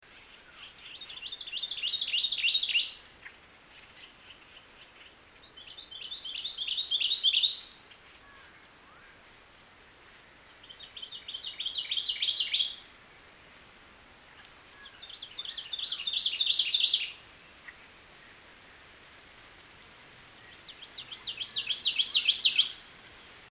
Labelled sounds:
Laura's Woodland Warbler (Phylloscopus laurae)
- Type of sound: song
- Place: North Swaka Forest Reserve, Mkushi, Central Province, Zambia
- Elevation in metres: 1200
- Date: 2023-09-03